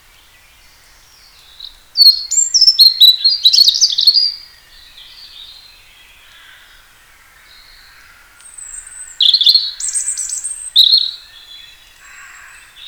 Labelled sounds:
European Robin (Erithacus rubecula)
- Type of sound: song